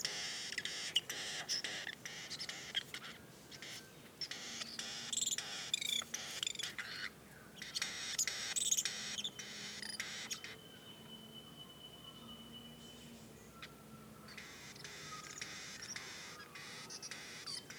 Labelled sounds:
Regent Bowerbird (Sericulus chrysocephalus)